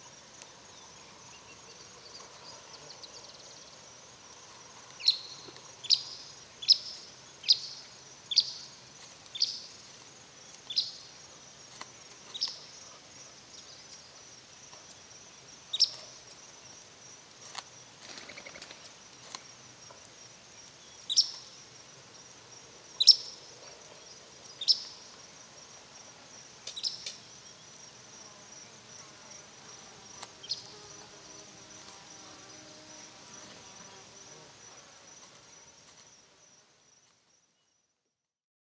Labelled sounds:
Pied Kingfisher (Ceryle rudis)
- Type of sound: call